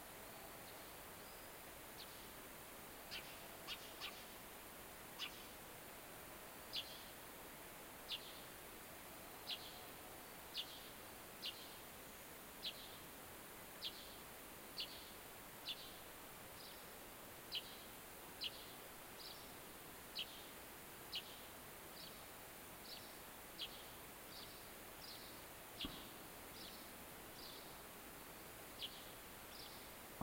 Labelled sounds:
Eurasian Tree Sparrow (Passer montanus)
- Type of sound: call
- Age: adult
- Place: Dubrava, Brescki rajon, Brest Region, Belarus
- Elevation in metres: 160
- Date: 2021-07-23 08:33